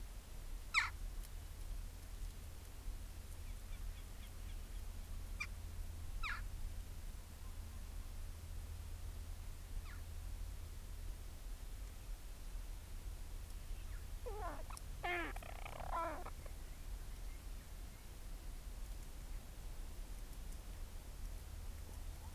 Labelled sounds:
European Storm Petrel (Hydrobates pelagicus)
- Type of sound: call, song
- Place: Marloes and St. Brides, Pembrokeshire, Wales, United Kingdom
- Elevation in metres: 30
- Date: 2016-05-16 22:05
- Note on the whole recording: Storm petrel calls ... not filtered ... open lavaliers clipped to sandwich box on bag ... time edited from longer recording ... real time ... so lots of space between quiet purrings and calls